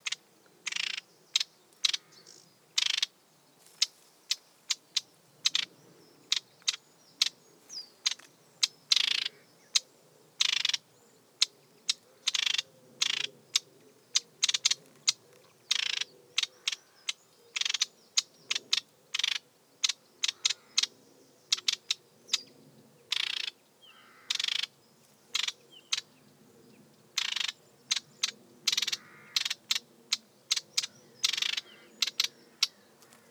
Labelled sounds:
Sedge Warbler (Acrocephalus schoenobaenus)
- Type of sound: call
- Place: Wheldrake Ings NR, York, England, United Kingdom
- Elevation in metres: 10
- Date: 2023-07-20 08:00
- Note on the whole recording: bird in bush 2m away